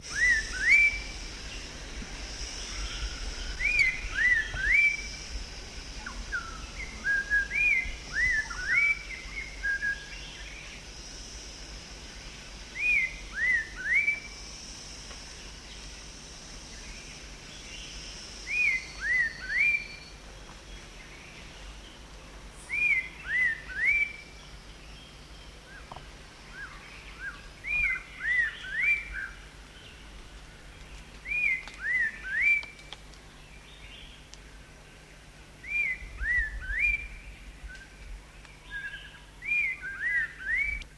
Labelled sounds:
Abbott's Babbler (Malacocincla abbotti)
- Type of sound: song
- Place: Khao Yai, trail 6 area, Thailand
- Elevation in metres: 6
- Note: Previously published on AVoCet as AV5258. Certainty: 100%. ID determined by: not specifically indicated; recordist normally sees birds recorded and indicates if any question. GPS: estimate from Google Earth. Habitat: in quite a deep ravine with a stream and heavy vegetation, particularly rattan palms. Recorded April 1997